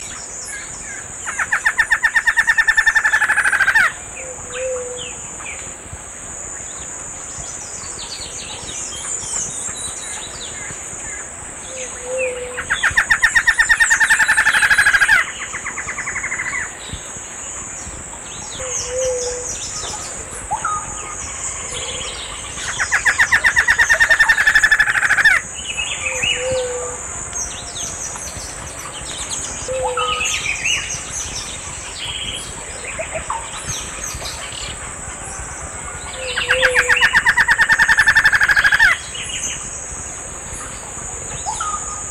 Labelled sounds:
Barred Antshrike (Thamnophilus doliatus)
- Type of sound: song
- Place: Casa Maria, Carabobo, Venezuela
- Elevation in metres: 700
- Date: 1995-06-11 06:30
- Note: ID certainty 100%. (Archiv. tape 19 side B track 8 seq. C)